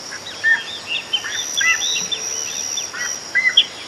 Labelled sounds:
Buff-necked Ibis (Theristicus caudatus)
- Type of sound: song
- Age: adult
- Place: Firminópolis, Goiás, Brazil
- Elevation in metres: 600
- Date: 2022-03-18 7:18